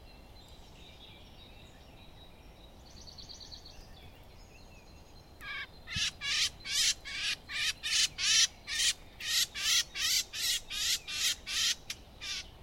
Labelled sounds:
Eurasian Blackcap (Sylvia atricapilla)
- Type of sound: alarm call
- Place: Vouillé, Vienne, Nouvelle-Aquitaine, France
- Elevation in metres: 120
- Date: 2020-04-24 09:00
- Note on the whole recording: Extreme alarm call at 0:37 (unknown reason, passive recording)